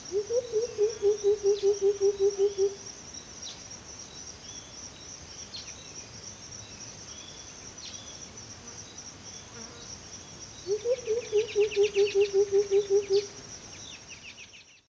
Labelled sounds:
Senegal Coucal (Centropus senegalensis)
- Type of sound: song